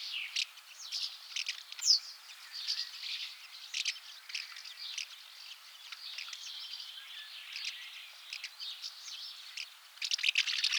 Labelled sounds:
Common House Martin (Delichon urbicum)